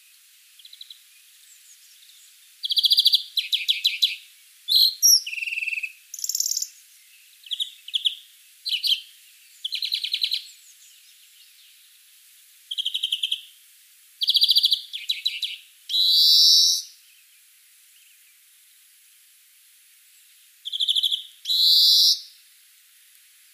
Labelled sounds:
European Greenfinch (Chloris chloris)
- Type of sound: song